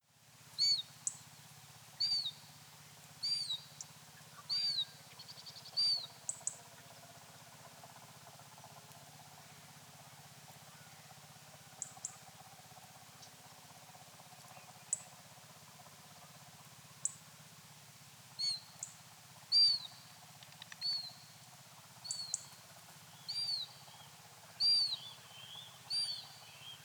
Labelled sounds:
Western Marsh Harrier (Circus aeruginosus)
- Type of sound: call
- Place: Göksu deltası, Silifke, Mersin, Turkey
- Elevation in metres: 0
- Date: 2020-12-20 15:30
- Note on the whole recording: High-pass filtered (1250Hz, 6dB). d-100 + em172 clippy